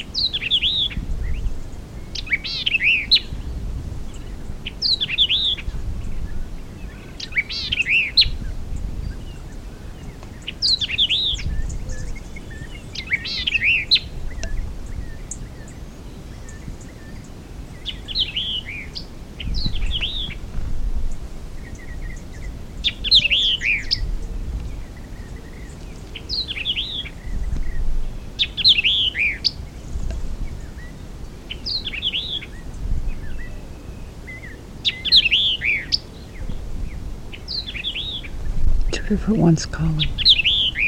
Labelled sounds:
White-eyed Vireo (Vireo griseus)
- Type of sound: song